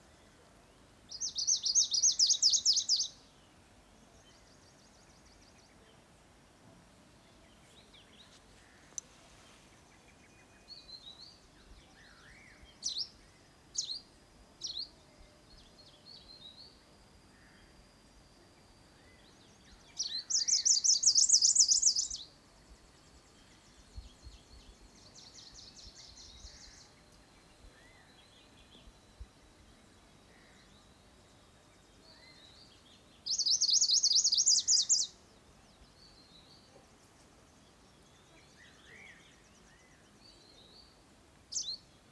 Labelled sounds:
Greenish Warbler (Phylloscopus trochiloides)
- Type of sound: song
- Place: Wawu Shan (summit), Sichuan, China
- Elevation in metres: 1700
- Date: 2022-06-08 10:33